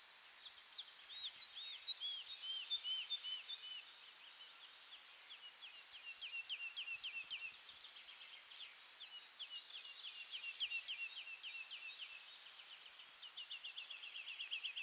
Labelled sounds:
Woodlark (Lullula arborea)
- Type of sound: song